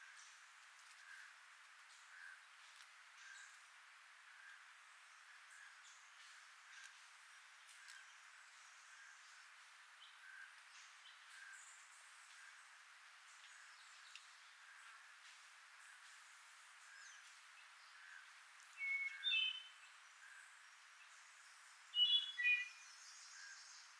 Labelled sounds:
Speckled Nightingale-Thrush (Catharus maculatus)
- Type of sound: song